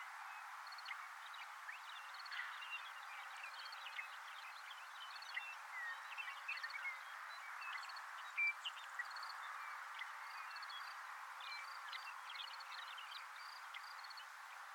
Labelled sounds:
Thick-billed Longspur (Rhynchophanes mccownii)
- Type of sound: song
- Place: northeast of Norfolk, Larimer County, Colorado, United States
- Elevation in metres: 1800
- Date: 2016-06-15 06:30
- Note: Shortgrass prairie. Recording filtered for clarity